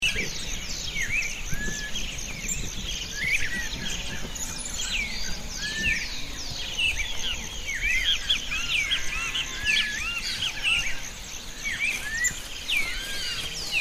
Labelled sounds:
Swainson's Flycatcher (Myiarchus swainsoni)
- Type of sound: dawn song
- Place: Estancia La Sirena, Ruta 40 y 42, San Martin, Corrientes, Argentina
- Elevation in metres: 50
- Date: 2011-11-27